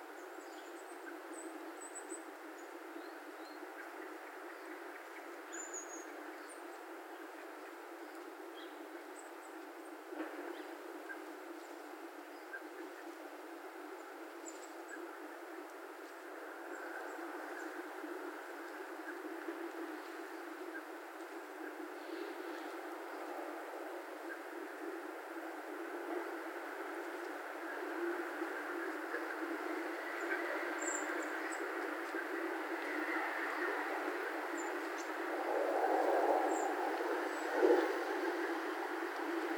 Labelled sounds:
Common Blackbird (Turdus merula)
- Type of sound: call